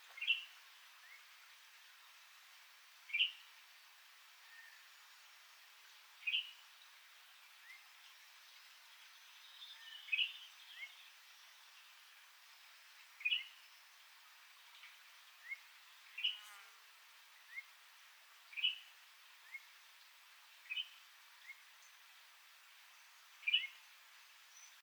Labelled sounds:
Flame-colored Tanager (Piranga bidentata)
- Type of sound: call
- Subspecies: bidentata
- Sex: male
- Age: adult
- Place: Portal, Arizona, United States
- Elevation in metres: 1400
- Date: 2010-06-13 12:58
- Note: one-year-old male; rare overshoot here; photos and notes as well on eBird